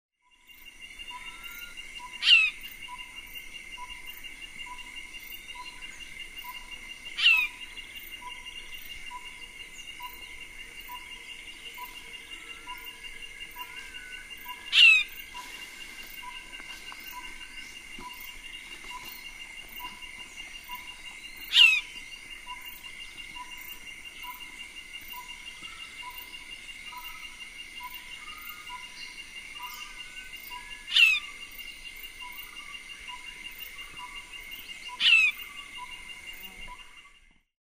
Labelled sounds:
Copper-tailed Starling (Hylopsar cupreocauda)
- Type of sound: call
- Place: Atewa Range, Sagyimase, Ghana
- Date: 2022-03-11 10:30